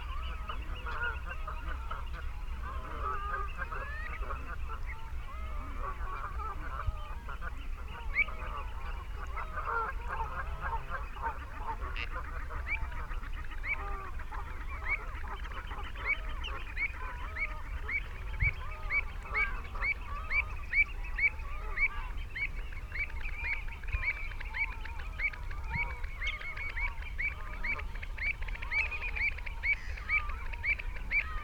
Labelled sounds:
Pied Avocet (Recurvirostra avosetta)
- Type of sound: call